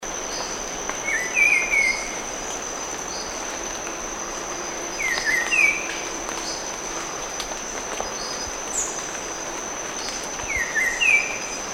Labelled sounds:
Slate-colored Grosbeak (Saltator grossus)
- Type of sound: song
- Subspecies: saturatus
- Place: Milpe, Pichincha, Ecuador
- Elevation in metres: 850
- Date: 2009-06-02 08:34